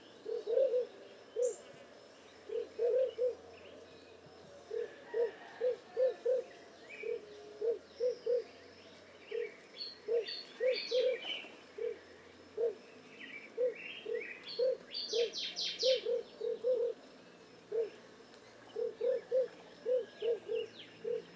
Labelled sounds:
Russet-crowned Motmot (Momotus mexicanus)